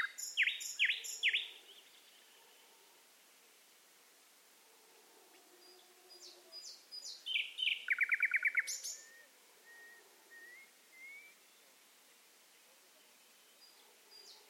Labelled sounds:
Common Nightingale (Luscinia megarhynchos)
- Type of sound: song